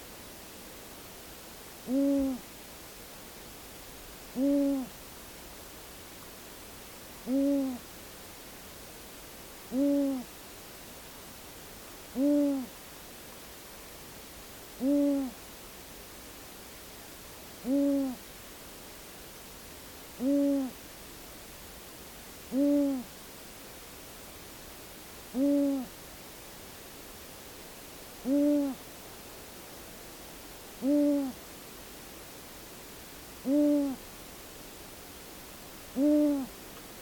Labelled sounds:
Long-eared Owl (Asio otus)